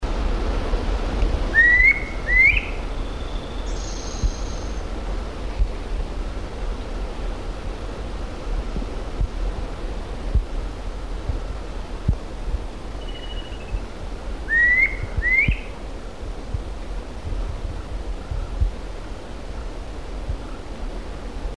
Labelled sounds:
Santa Marta Antpitta (Grallaria bangsi)
- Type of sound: song
- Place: Estacion San Lorenzo arriba (PNN Sierra Nevada de Santa Marta), Vereda San Lorenzo, Mpio San Lorenzo, Magdalena, Colombia
- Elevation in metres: 2300
- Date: 2000-11-02